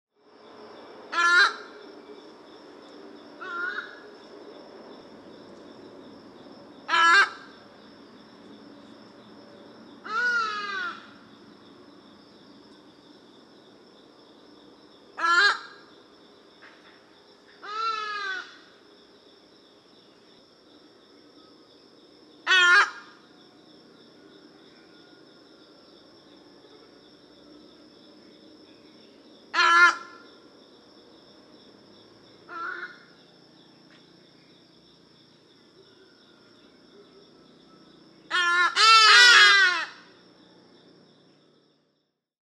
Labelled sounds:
Hadada Ibis (Bostrychia hagedash)
- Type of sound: call
- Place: Same, Kilimanjaro, Tanzania
- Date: 2019-11-01 05:00